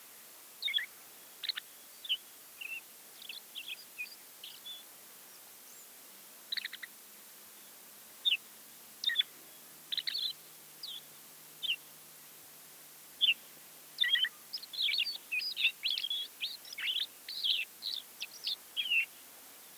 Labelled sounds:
Lapland Longspur (Calcarius lapponicus)
- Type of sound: song